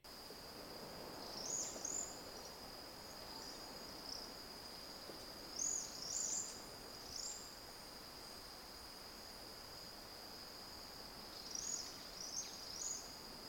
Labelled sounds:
White-ruffed Manakin (Corapipo altera)
- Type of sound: call, song
- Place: Chocó, Bahía Solano, PNN Ensenada de Utría, a ridge above Morro negro, Colombia
- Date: 1991-02-07